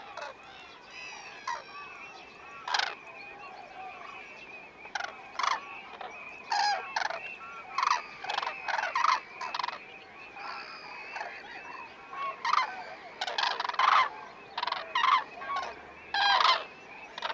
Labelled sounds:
Common Crane (Grus grus)
- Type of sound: flight call
- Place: Arrondissement de Bar-sur-Aube (near Radonvilliers), Aube, Grand Est, France
- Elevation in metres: 140
- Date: 2022-01-01 08:00